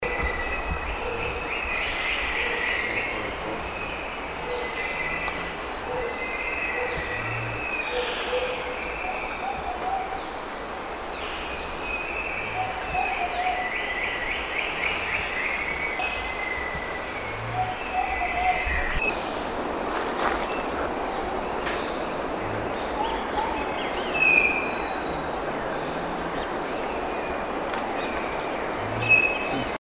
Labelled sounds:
Great Curassow (Crax rubra)
- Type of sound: call
- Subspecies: rubra
- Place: Bosque del Rio Tigre Lodge, Osa Peninsula, Costa Rica
- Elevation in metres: 130
- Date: 2014-01-22 10:30
- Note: deep booming call which at the time seemed quite close